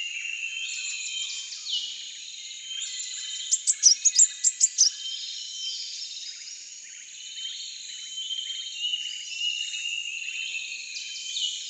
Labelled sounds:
Crimson Sunbird (Aethopyga siparaja)